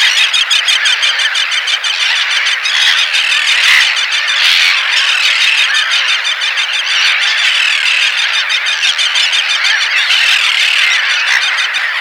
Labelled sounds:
Common Tern (Sterna hirundo)